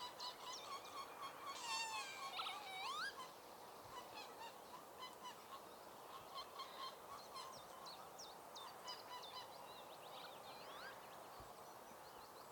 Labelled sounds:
Northern Lapwing (Vanellus vanellus)